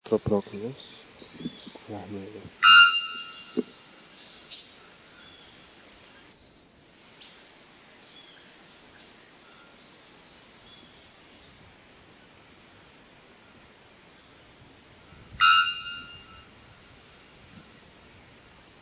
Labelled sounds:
Three-wattled Bellbird (Procnias tricarunculatus)
- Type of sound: song
- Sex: male
- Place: Monteverde Cloudforest Reserve, Puntarenas, Costa Rica
- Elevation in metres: 1600
- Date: 1987-06-21 08:30
- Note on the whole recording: Songs of perched male bellbirds during displays